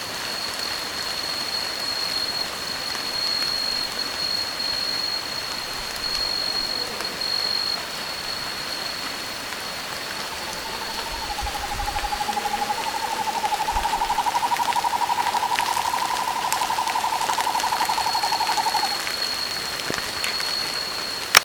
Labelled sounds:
Black-capped Screech Owl (Megascops atricapilla)
- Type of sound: song